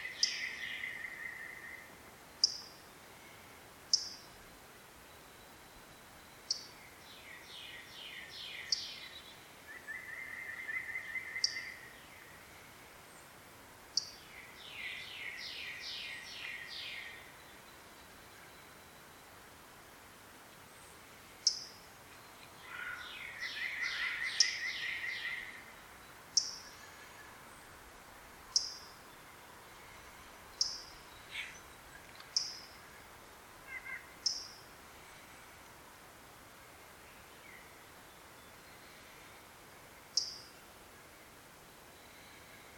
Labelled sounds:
Louisiana Waterthrush (Parkesia motacilla)
- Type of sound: alarm call